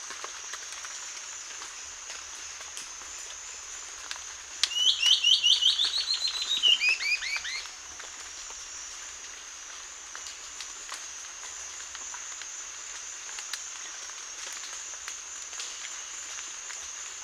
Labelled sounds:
Rufous-throated Antbird (Gymnopithys rufigula)
- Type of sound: song
- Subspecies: rufigula
- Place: Fredberg logging road, Sipaliwini, Suriname
- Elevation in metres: 90
- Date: 2019-07-28 07:39